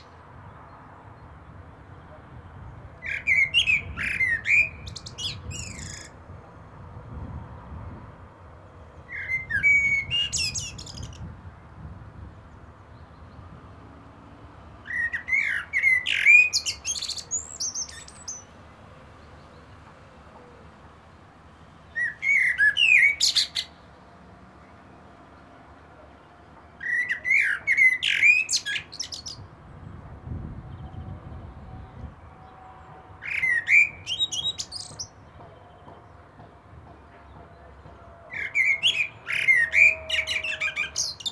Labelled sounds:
Common Blackbird (Turdus merula)
- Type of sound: song